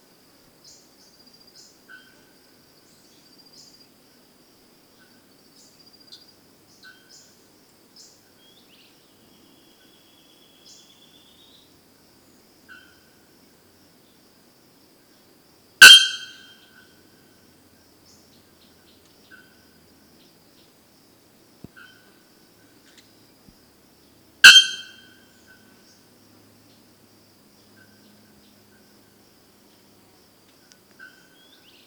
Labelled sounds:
Bare-throated Bellbird (Procnias nudicollis)